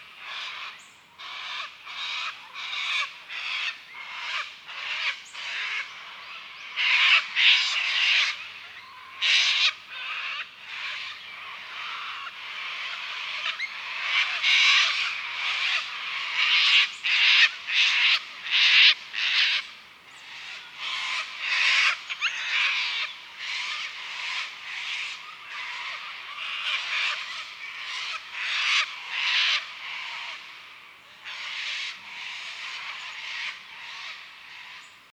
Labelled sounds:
Sulphur-crested Cockatoo (Cacatua galerita)